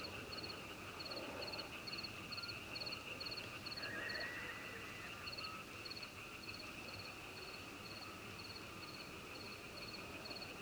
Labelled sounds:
Western Barn Owl (Tyto alba)
- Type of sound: flight call